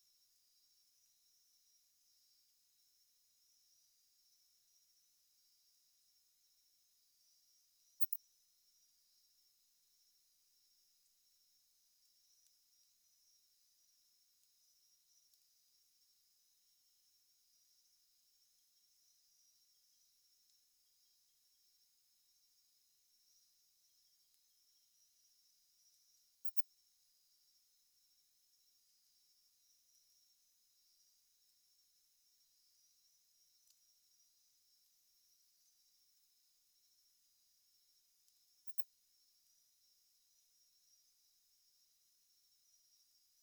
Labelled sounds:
Honduran White Bat (Ectophylla alba)
- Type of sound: social call